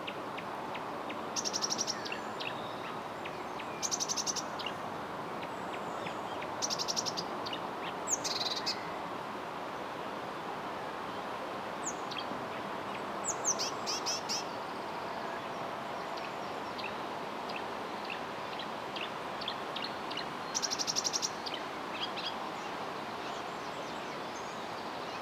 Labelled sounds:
Marsh Warbler (Acrocephalus palustris)
- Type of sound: song